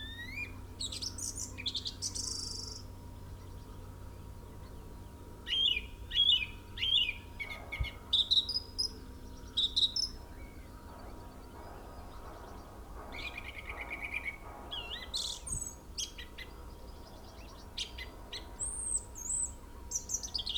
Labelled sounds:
Song Thrush (Turdus philomelos)
- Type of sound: song